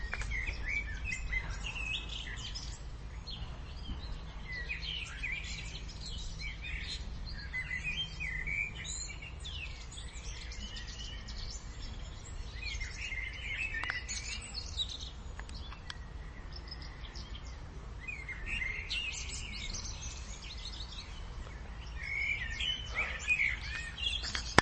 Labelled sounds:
Common Blackbird (Turdus merula)
- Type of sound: song
- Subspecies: merula
- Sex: male
- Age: adult
- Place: Gmina Kęty (near Kęty), Powiat oświęcimski, Małopolskie, Poland
- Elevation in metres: 280
- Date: 2021-05-15 11:55